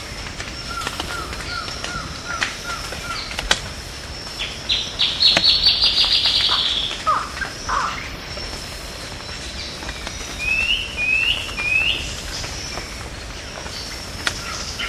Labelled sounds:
Manu Antbird (Cercomacra manu)
- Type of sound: song